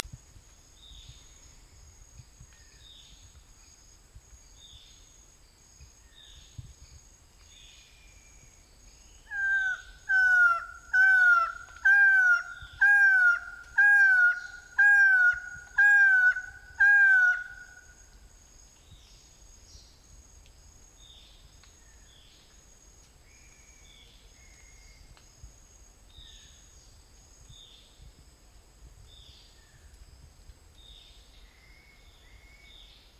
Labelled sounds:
Slaty-backed Forest Falcon (Micrastur mirandollei)
- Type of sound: call, song
- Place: Carajás National Park - Parauapebas - Pará - Brasíl, Brazil
- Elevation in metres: 669
- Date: 2017-04-07 18:00